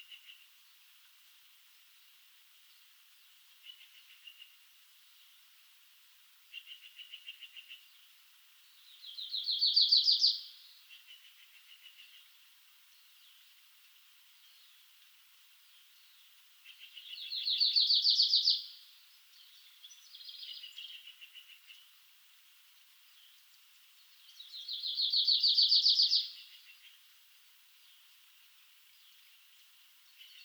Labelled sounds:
Grace's Warbler (Setophaga graciae)
- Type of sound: song